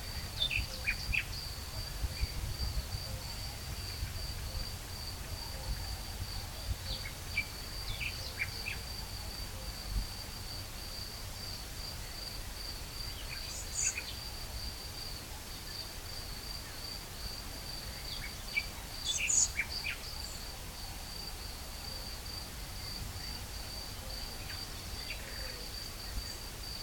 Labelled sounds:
Common Cuckoo (Cuculus canorus)
- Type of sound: song